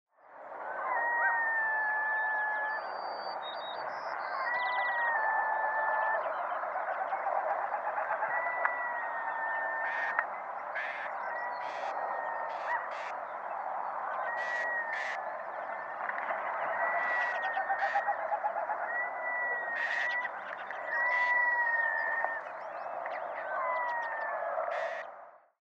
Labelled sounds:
Red-throated Loon (Gavia stellata)
- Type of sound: call
- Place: Nome, Nome, Alaska, United States
- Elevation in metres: 10
- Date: 2016-06-01 05:30